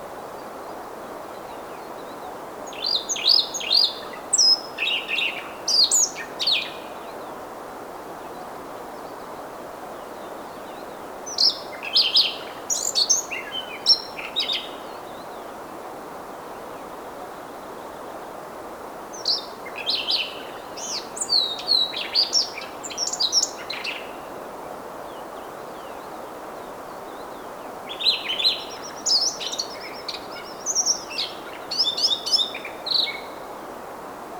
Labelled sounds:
Siberian Rubythroat (Calliope calliope)